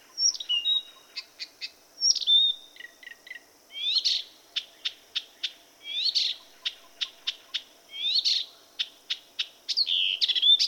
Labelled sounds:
Blyth's Reed Warbler (Acrocephalus dumetorum)